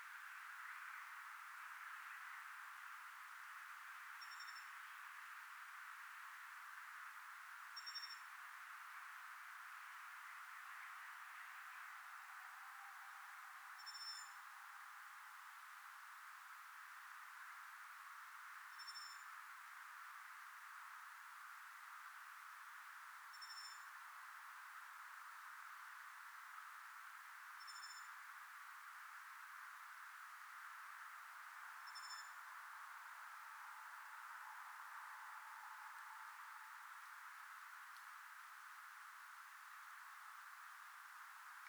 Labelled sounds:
Long-eared Owl (Asio otus)
- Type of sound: begging call